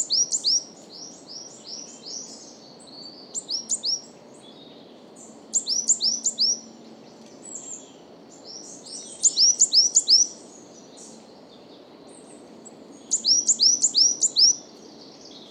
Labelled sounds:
Coal Tit (Periparus ater)
- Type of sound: song